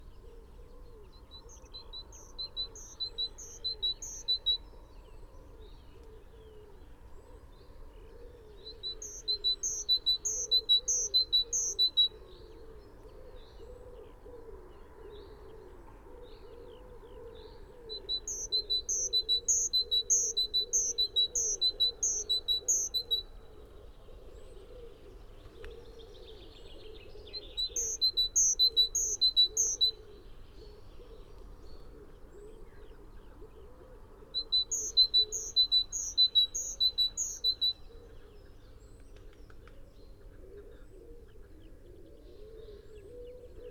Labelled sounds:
Great Tit (Parus major)
- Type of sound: call, song
- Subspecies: newtoni
- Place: Ryedale District, (near Helperthorpe), North Yorkshire, England, United Kingdom
- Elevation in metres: 80
- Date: 2019-03-18 05:04
- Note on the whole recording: Great tit song ... not filtered ... parabolic ... background noise ... call change 7:26 ... lots of wing stretching and preening